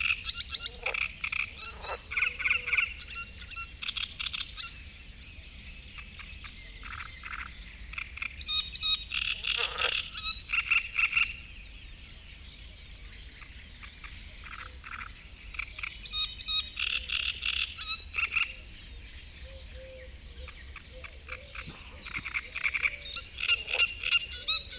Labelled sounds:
Marsh Frog (Pelophylax ridibundus)
- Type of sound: advertisement call